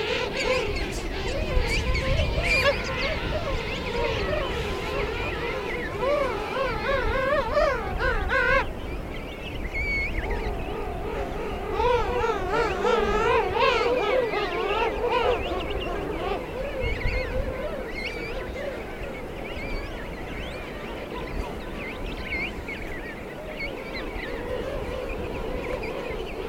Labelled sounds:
King Penguin (Aptenodytes patagonicus)